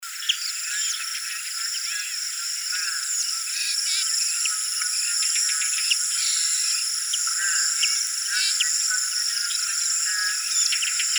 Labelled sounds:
Oriental Plover (Charadrius veredus)
- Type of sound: flight call
- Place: Ang Trapeang Thmaw, Cambodia
- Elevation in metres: 20
- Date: 2013-03-14 07:00